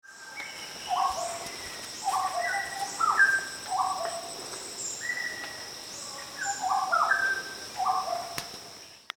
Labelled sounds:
Large Scimitar Babbler (Erythrogenys hypoleucos)
- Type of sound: call
- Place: Karimganj, Assam, India
- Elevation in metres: 59
- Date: 2018-11-17 17:30